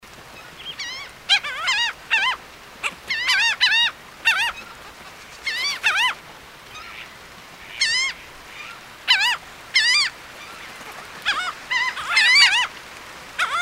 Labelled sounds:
Laughing Gull (Leucophaeus atricilla)
- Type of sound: call
- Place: Fred Howard Park, Tarpon Springs, Pinellas, Florida, United States
- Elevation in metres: 0
- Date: 2013-04-05 08:30
- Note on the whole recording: Several birds in a mixed flock of Black Skimmers and shorebirds